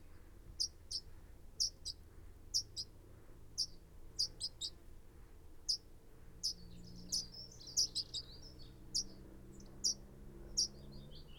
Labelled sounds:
Yellowhammer (Emberiza citrinella)
- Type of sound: call